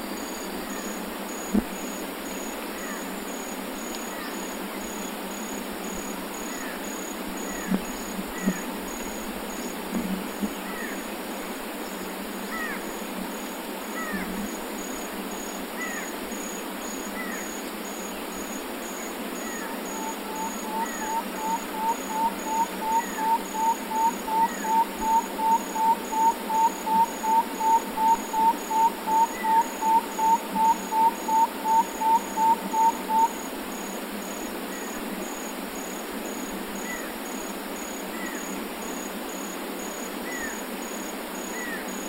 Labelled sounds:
Spotted Bamboowren (Psilorhamphus guttatus)
- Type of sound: song